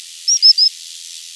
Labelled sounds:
Common Sandpiper (Actitis hypoleucos)
- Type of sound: call
- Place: Baikal Ringing Station, Tankhoy, Irkutsk, Russian Federation
- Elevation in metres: 440
- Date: 2018-05-23 17:21
- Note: Volume increase and aggressive high pass using Audacity